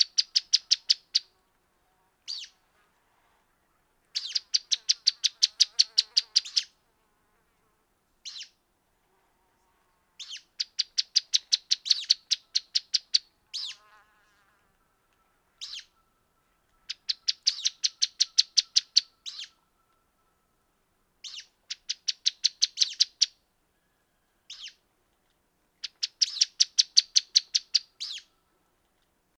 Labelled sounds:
Bolivian Earthcreeper (Tarphonomus harterti)